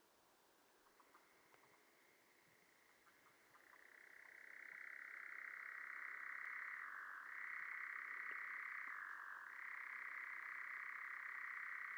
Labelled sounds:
European Nightjar (Caprimulgus europaeus)